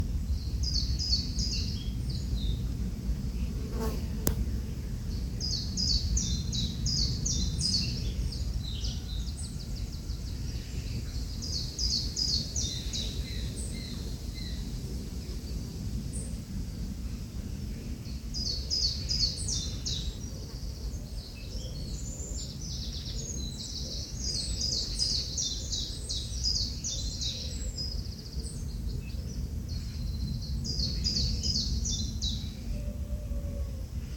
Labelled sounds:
Common Chiffchaff (Phylloscopus collybita)
- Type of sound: song
- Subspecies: collybita
- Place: Arrondissement Mechelen (near Bornem), Antwerpen, Vlaams Gewest, Belgium
- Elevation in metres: 0
- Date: 2022-05-21 07:30